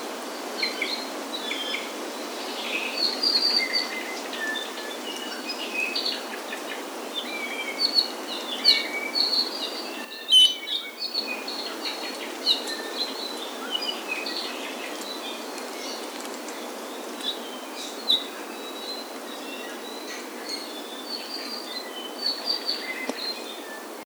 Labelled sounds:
Apapane (Himatione sanguinea)
- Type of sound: song